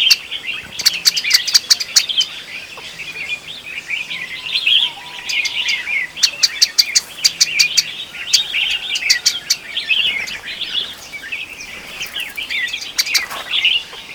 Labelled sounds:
Hill Prinia (Prinia superciliaris)
- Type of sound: alarm call